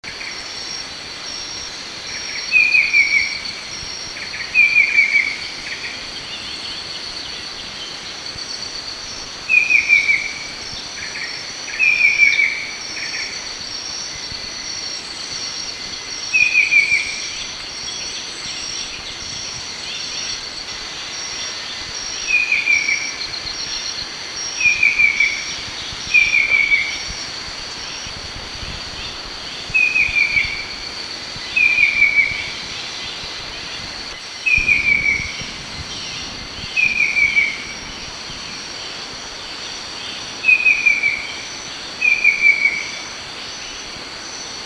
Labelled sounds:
Banded Bay Cuckoo (Cacomantis sonneratii)
- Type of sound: song
- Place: Khao Ka Chong Water Fall (near ตำบล ช่อง), อำเภอ นาโยง, ตรัง, Thailand
- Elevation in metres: 100
- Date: 1984-06-16 08:40